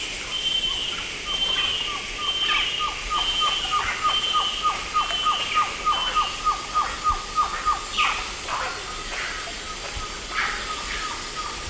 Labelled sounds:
Green-backed Trogon (Trogon viridis)
- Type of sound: call
- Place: Noel Kempff Mercado National Park, Los Fierros, Bolivia
- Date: 2002-11-26 06:55
- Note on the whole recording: Distance to mike: 25 m. series of four bouts of calling, two birds present. Habitat: Evergreen lowland forest, Terra firme forest. Ref: NKM11A